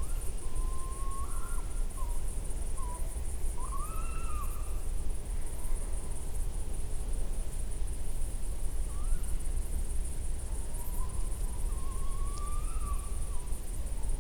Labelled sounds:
Tawny Owl (Strix aluco)